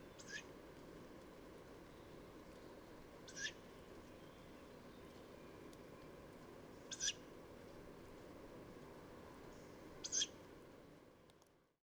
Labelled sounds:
Ural Owl (Strix uralensis)